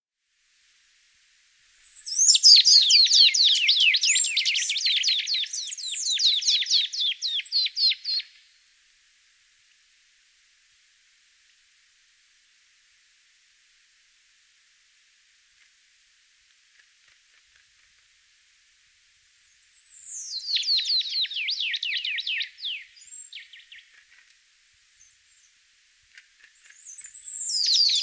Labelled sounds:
Slaty Brushfinch (Atlapetes schistaceus)
- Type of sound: call
- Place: Bosque Unchog, Huánuco, Peru
- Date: 2008-07-29 07:15
- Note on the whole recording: ID certainty 100%. (Archiv. tape 533 side A track 99 seq. A)